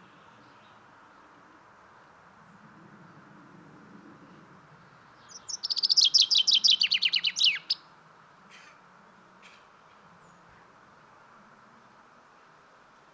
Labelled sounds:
Common Chaffinch (Fringilla coelebs)